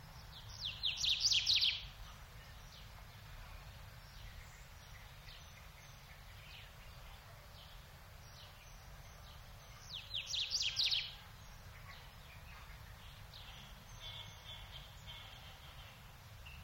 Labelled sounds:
House Bunting (Emberiza sahari)
- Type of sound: song